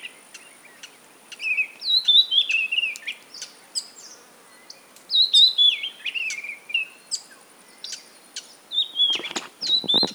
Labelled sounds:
White-browed Scrub Robin (Cercotrichas leucophrys)
- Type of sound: song